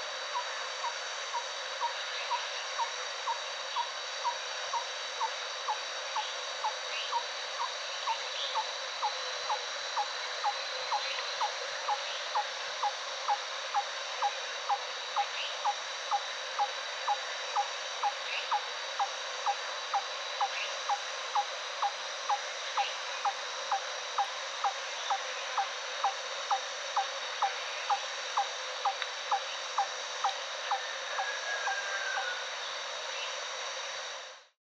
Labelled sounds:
Chestnut Wattle-eye (Platysteira castanea)